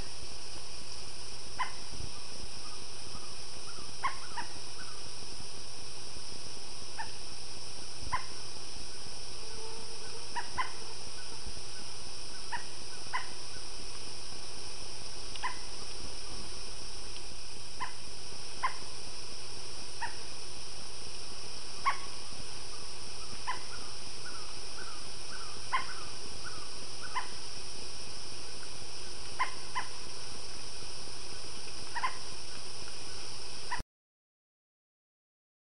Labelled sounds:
Pompadour Cotinga (Xipholena punicea)
- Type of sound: call